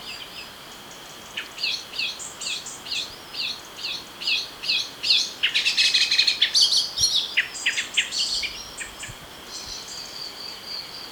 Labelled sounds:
Common Blackbird (Turdus merula)